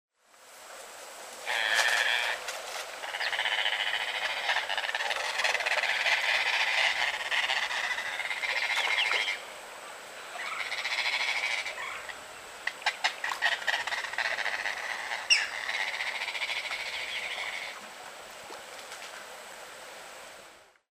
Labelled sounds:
Anhinga (Anhinga anhinga)
- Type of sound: call
- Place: Anhinga Trail, Everglades National Park, Miami-Dade County, Florida, United States
- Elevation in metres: 0
- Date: 2014-05-25 18:42
- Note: Anhingas were disturbed by Black Vulture landing in nesting area